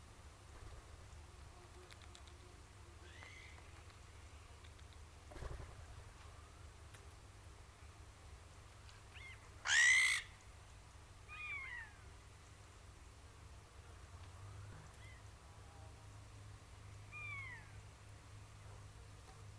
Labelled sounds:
Iberian Magpie (Cyanopica cooki)